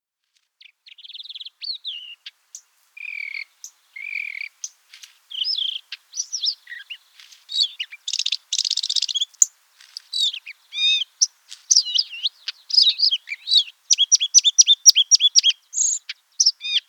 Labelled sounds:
Bluethroat (Luscinia svecica)
- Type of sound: song
- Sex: male
- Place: Træna, Nordland, Norway
- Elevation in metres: 0
- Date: 2015-05-25 07:30